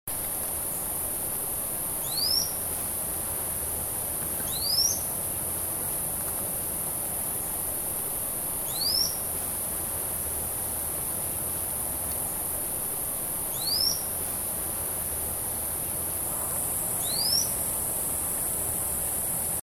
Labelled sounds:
Blue-rumped Manakin (Lepidothrix isidorei)
- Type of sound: call
- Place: Pava Negra Nature Reserve - Florencia, Caquetá., Colombia
- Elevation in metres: 1400
- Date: 2020-12-26 09:30